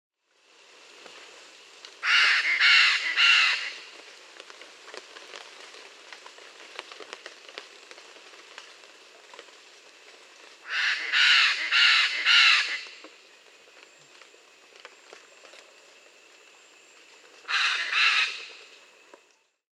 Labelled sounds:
Chestnut-fronted Macaw (Ara severus)